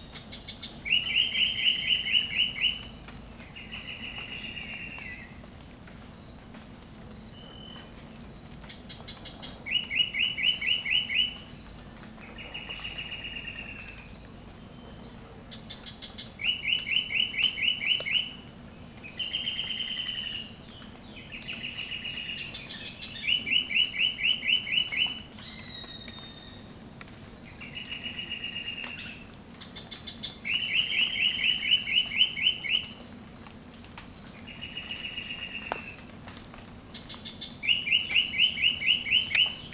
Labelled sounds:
Trilling Gnatwren (Ramphocaenus melanurus)
- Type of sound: song